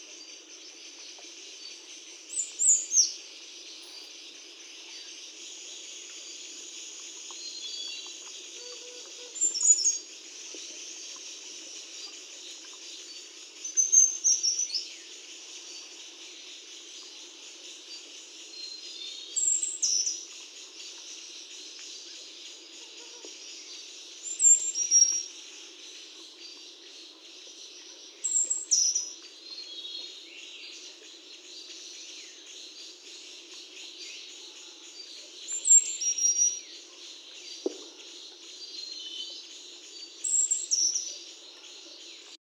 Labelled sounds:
Snowy-browed Flycatcher (Ficedula hyperythra)